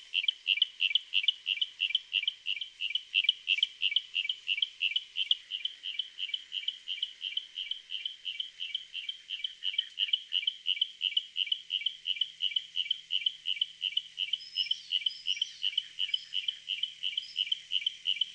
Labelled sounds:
Lowland Masked Apalis (Apalis binotata)
- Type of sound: song